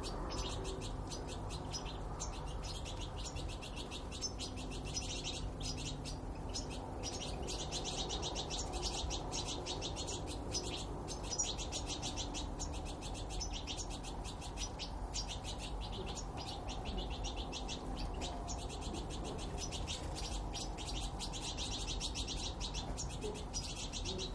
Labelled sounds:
European Goldfinch (Carduelis carduelis)